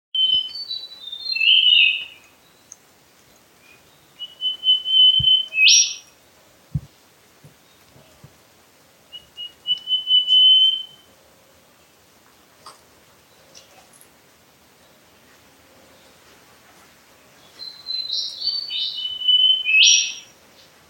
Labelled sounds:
Mangrove Whistler (Pachycephala cinerea)
- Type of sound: song
- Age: adult
- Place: Kecamatan Banyuputih, Kabupaten Situbondo, Jawa Timur, Indonesia
- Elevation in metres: 20
- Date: 2021-05-25 09:49